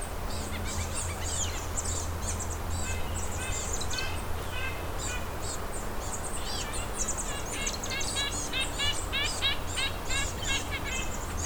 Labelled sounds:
Red-breasted Nuthatch (Sitta canadensis)
- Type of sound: call